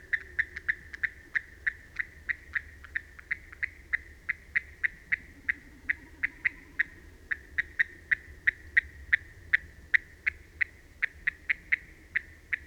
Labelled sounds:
European Nightjar (Caprimulgus europaeus)
- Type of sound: call
- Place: Kurmenes pagasts, Latvia
- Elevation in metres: 50
- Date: 2006-05-08 22:40